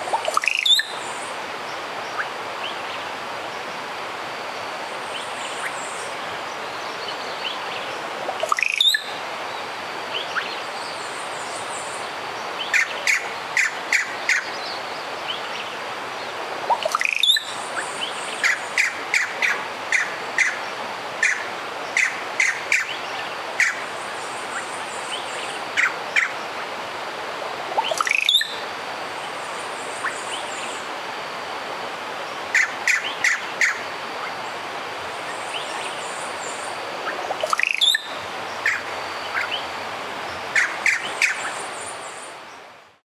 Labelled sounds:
Russet-backed Oropendola (Psarocolius angustifrons)